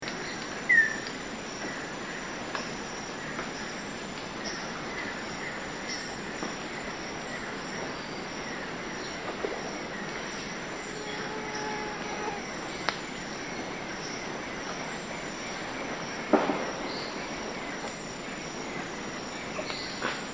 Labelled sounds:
Black-fronted Nunbird (Monasa nigrifrons)
- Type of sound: call
- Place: Flor d'Oro, Noel Kempff Mercado NP, Santa Cruz, Bolivia
- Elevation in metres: 200
- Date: 1994-03-07 18:00
- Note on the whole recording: A single bird. Swamp trail. Along the water